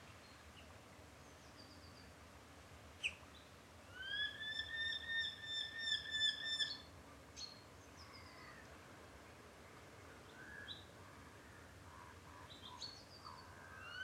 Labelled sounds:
Eurasian Hobby (Falco subbuteo)